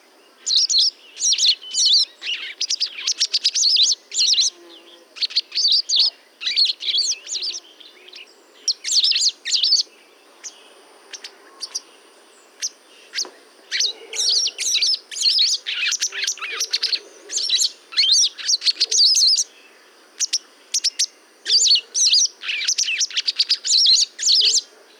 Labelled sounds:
White Wagtail (Motacilla alba)
- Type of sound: song
- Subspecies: leucopsis
- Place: Pak Sha O, Sai Kung District, New Territories, Hong Kong, China
- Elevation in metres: 70
- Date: 2020-11-22 09:00
- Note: Normalised, HP filter 12dB at 500Hz